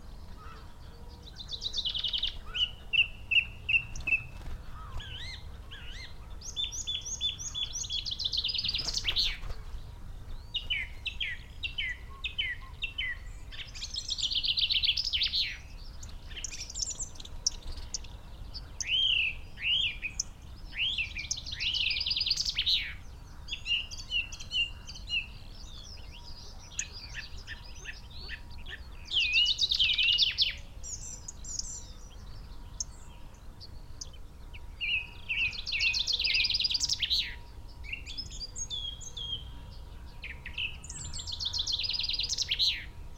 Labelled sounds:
Common Chaffinch (Fringilla coelebs)